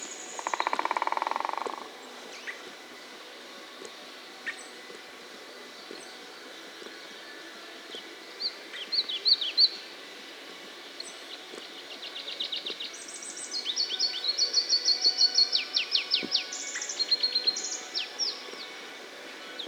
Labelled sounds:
White-backed Woodpecker (Dendrocopos leucotos)
- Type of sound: call, drumming
- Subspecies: uralensis
- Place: Road to Teplie Ozera, Irkutsk Oblast, Russian Federation
- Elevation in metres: 480
- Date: 2019-06-20 05:00